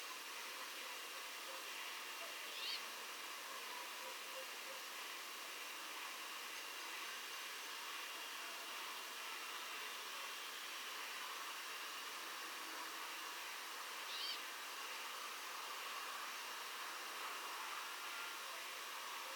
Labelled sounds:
Brambling (Fringilla montifringilla)
- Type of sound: nocturnal flight call
- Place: Plaça Vila VNG - Catalunya, Spain
- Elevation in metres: 20
- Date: 2021-11-19 03:24